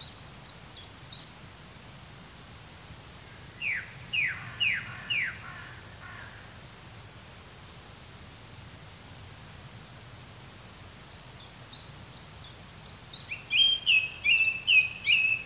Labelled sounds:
Song Thrush (Turdus philomelos)
- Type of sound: song